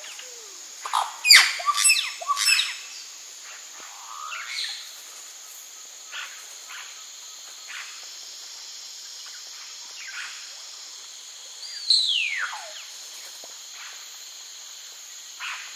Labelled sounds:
Casqued Oropendola (Cacicus oseryi)